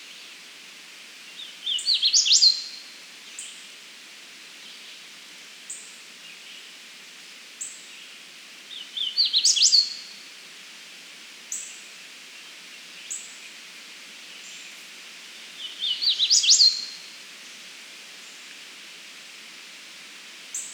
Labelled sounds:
Hooded Warbler (Setophaga citrina)
- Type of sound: song